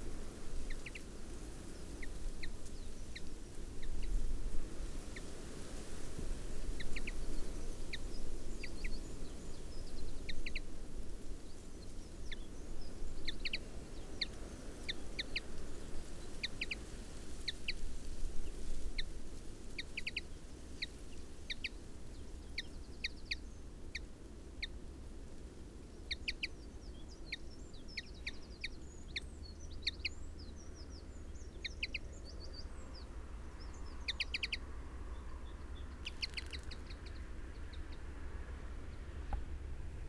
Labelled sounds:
Common Linnet (Linaria cannabina)
- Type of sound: call